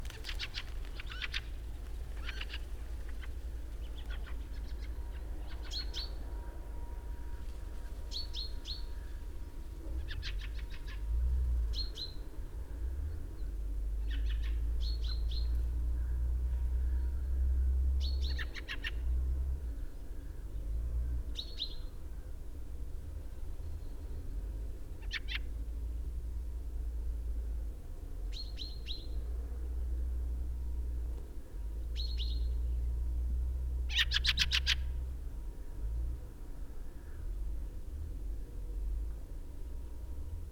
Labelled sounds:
Fieldfare (Turdus pilaris)
- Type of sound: call, flight call
- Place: Ryedale District (near Helperthorpe), North Yorkshire, England, United Kingdom
- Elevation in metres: 80
- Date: 2018-02-05 07:44